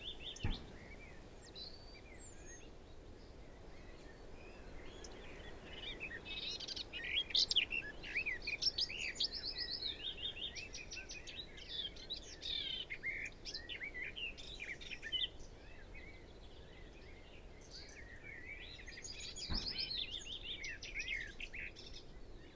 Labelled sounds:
Garden Warbler (Sylvia borin)
- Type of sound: song